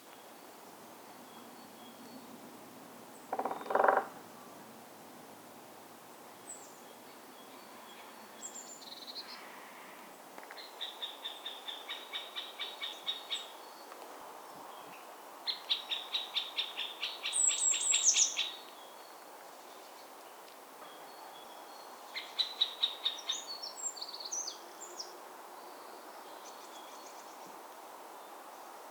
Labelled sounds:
Middle Spotted Woodpecker (Dendrocoptes medius)
- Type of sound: drumming
- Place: Vaals, Vaals, Limburg, Netherlands
- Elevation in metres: 280
- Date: 2022-02-26 13:32